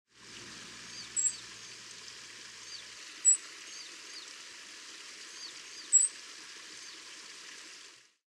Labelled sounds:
Tucuman Mountain Finch (Poospiza baeri)
- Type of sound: call
- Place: El Infiernillo pass north of Tafi del Valle, Tucuman, Argentina
- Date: 2013-10-12 07:00